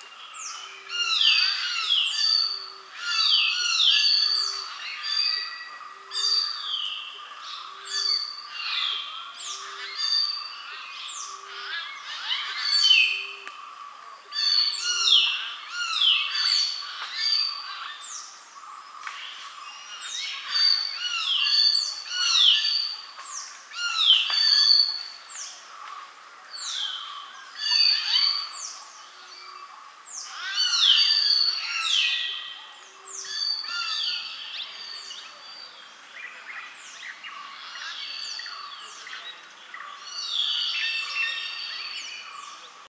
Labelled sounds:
Southern Hill Myna (Gracula indica)
- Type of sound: call